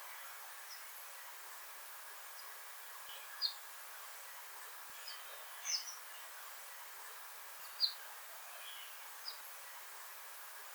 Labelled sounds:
Ortolan Bunting (Emberiza hortulana)
- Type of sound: flight call
- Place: Arnhem, Arnhem, Gelderland, Netherlands
- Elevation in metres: 10
- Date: 2016-09-13 06:56